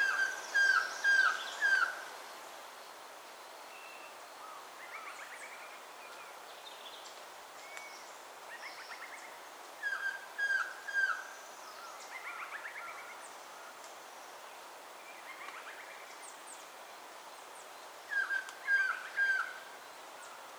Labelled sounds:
Collared Trogon (Trogon collaris)
- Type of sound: song